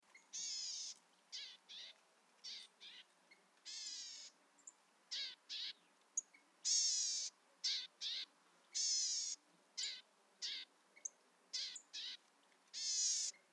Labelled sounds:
White-lored Gnatcatcher (Polioptila albiloris)
- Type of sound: alarm call, call
- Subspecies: vanrossemi
- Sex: male
- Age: adult
- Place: Xuchapa, Izúcar de Matamoros, Puebla, Mexico
- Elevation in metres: 1400
- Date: 2021-12-14 11:00